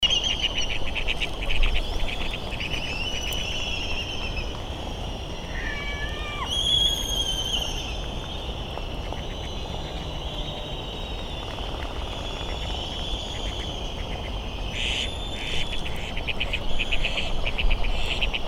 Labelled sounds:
Laysan Duck (Anas laysanensis)
- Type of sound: call
- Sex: female, male
- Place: Sand Island Midway Atoll, United States
- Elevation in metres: 10
- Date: 2012-03-18 07:30
- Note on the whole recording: Laysan duck soundscape ... parabolic